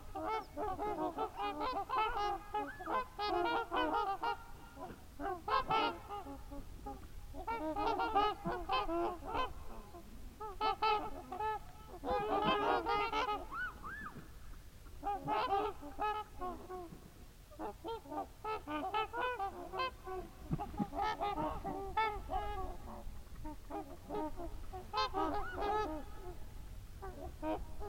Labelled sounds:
Trumpeter Swan (Cygnus buccinator)
- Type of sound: call